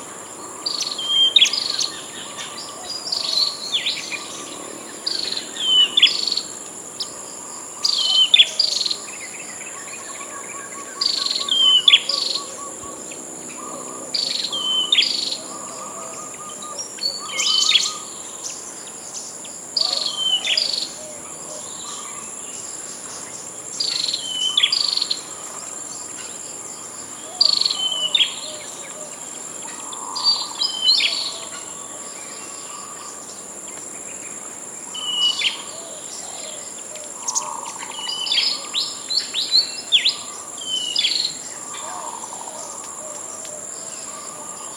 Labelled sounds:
Ashy Tailorbird (Orthotomus ruficeps)
- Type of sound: song